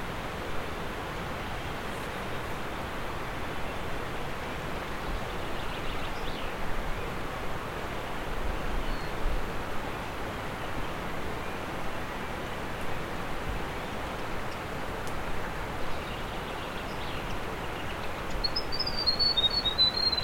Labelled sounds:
Grey Gerygone (Gerygone igata)
- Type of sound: song